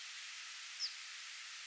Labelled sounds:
Western Yellow Wagtail (Motacilla flava)
- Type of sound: nocturnal flight call
- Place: Bremerhaven, Bremen, Germany
- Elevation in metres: 10
- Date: 2020-10-01 02:00